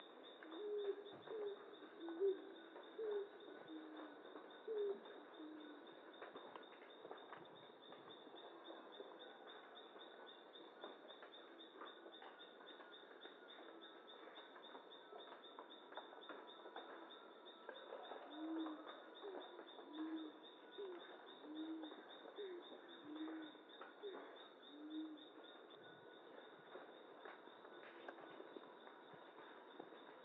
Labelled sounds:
Scaled Pigeon (Patagioenas speciosa)
- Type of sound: song
- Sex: male
- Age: adult
- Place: Desvelo, near Pampa San Lorenzo, Beni, Bolivia
- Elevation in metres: 150
- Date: 2023-10-18 07:29
- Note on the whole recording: not seen; alternating between two birds